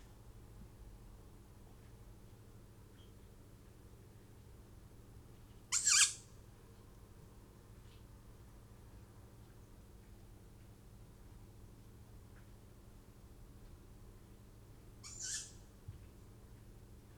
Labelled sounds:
Tawny Owl (Strix aluco)
- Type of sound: begging call